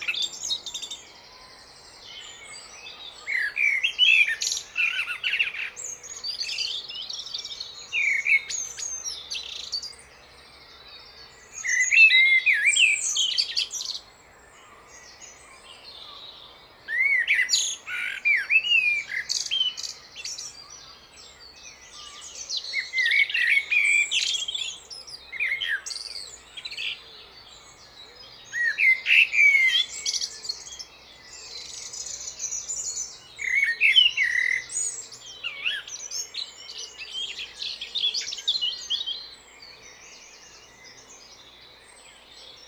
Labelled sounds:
Common Blackbird (Turdus merula)